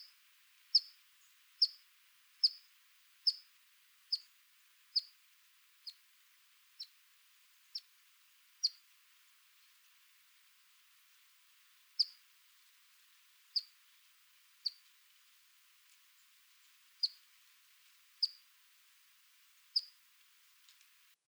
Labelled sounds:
Rivoli's Hummingbird (Eugenes fulgens)